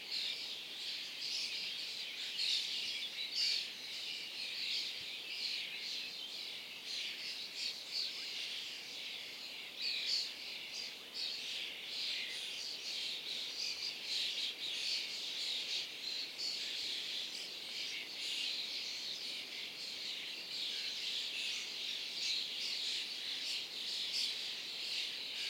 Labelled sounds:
Common Starling (Sturnus vulgaris)
- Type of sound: call